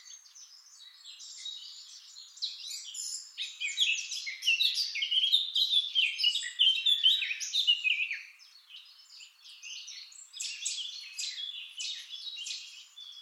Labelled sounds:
Eurasian Blackcap (Sylvia atricapilla)
- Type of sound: song